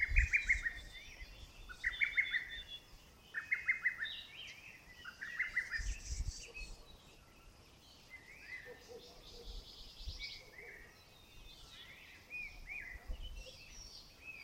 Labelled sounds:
Lesser Cuckoo (Cuculus poliocephalus)